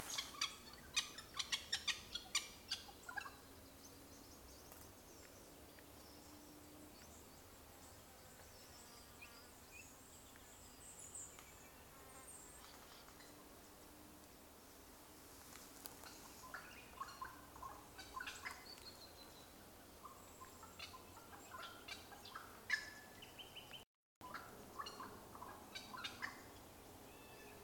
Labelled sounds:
Western Wattlebird (Anthochaera lunulata)
- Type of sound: call
- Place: Kangaroo Gully, City of Armadale, Western Australia, Australia
- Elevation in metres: 220
- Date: 2022-01-20 06:30
- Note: One bird calling loudly from near to the recordist. Weather clear (cloud cover <5%) and warming